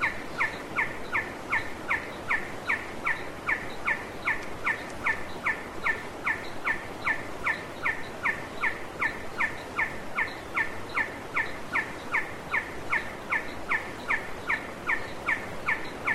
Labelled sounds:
Rufous-vented Tapaculo (Scytalopus femoralis)
- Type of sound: song